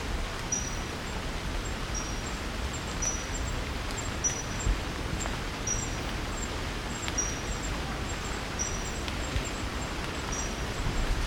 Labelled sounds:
Pale-legged Leaf Warbler (Phylloscopus tenellipes)
- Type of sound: call
- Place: Macritchie Petai Trail (near Singapore), Singapore
- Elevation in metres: 30
- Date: 2021-11-23 16:24